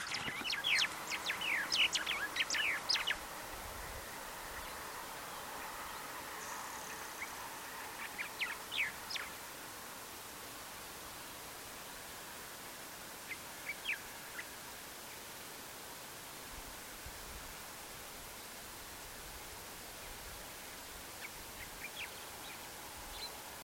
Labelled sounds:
White-browed Sparrow-Weaver (Plocepasser mahali)
- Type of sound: call
- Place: Graaff-Reinet, Western District, Eastern Cape, South Africa
- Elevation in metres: 1100
- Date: 2017-08-06 09:00